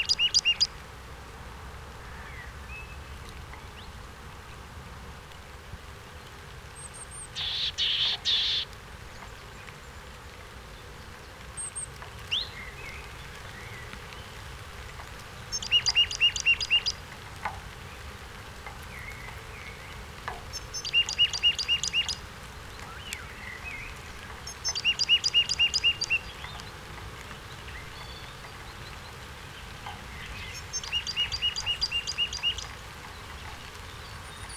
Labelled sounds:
Willow Tit (Poecile montanus)
- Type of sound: alarm call